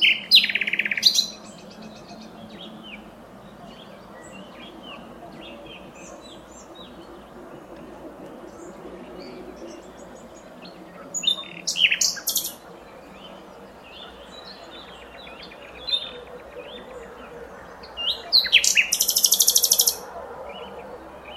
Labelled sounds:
Common Nightingale (Luscinia megarhynchos)
- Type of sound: song